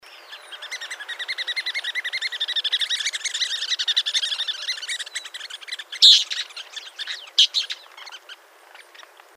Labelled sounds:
Scarlet-backed Woodpecker (Veniliornis callonotus)
- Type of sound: call
- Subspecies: major
- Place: Rafan, Lambayeque, Peru
- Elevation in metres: 20
- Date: 2010-01-17 10:00